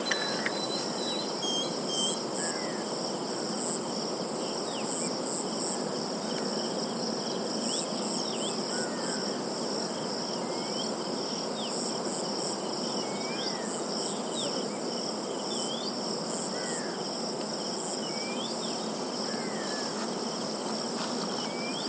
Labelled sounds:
Great Stone-curlew (Esacus recurvirostris)
- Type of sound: call
- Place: Henry Island, South 24 Parganas, West Bengal, India
- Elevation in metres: 0
- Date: 2022-09-18 05:16
- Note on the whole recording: Mangrove plantation clearings on the edge of the sea beach